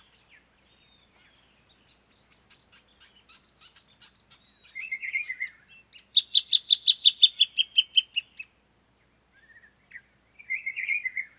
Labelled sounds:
Plain Thornbird (Phacellodomus inornatus)
- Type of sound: song